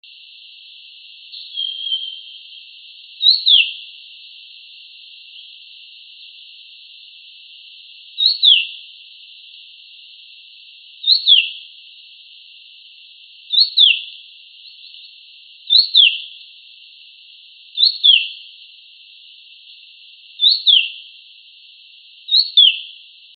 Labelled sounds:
Buff-breasted Babbler (Pellorneum tickelli)
- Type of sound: song
- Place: Chong Yen, Mae Wong NP, Thailand
- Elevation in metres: 1300
- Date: 2016-08-12 10:30